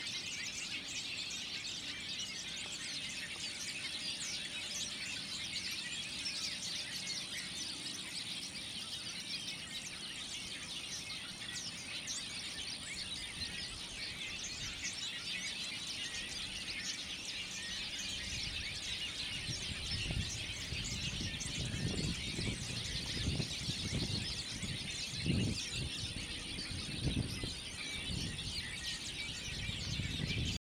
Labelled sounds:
Bobolink (Dolichonyx oryzivorus)
- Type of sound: call, flight call, song
- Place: United States Augusta, Richmond, Georgia, United States
- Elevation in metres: 40
- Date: 2012-05-05 09:20